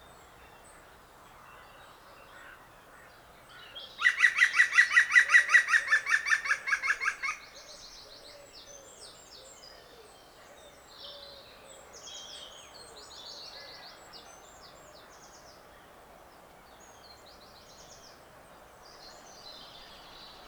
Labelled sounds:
European Green Woodpecker (Picus viridis)
- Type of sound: song